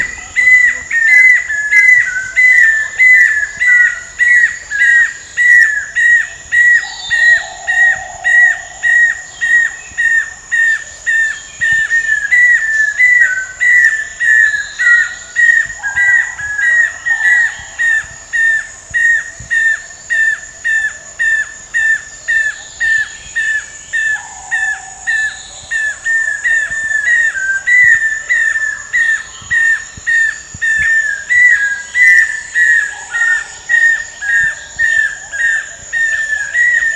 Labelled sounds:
Black-throated Wren-Babbler (Turdinus atrigularis)
- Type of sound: alarm call
- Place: Lahad Datu District (near Lahad Datu), Bahagian Tawau, Sabah, Malaysia
- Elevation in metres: 110
- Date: 2019-02-18 16:00